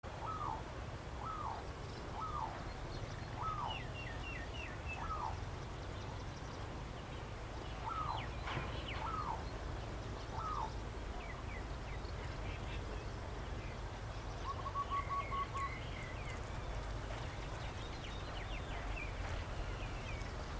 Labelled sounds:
Zebra Dove (Geopelia striata)
- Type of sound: call
- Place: Tambon Mae Win, อำเภอ แม่วาง, Chang Wat Chiang Mai, Thailand
- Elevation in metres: 420
- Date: 2018-11-18 17:00